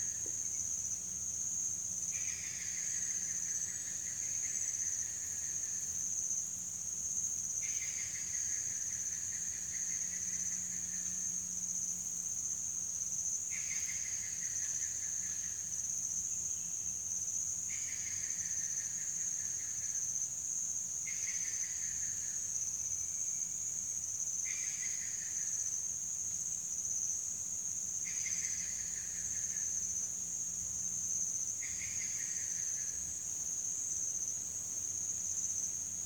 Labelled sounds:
Stork-billed Kingfisher (Pelargopsis capensis)
- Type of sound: call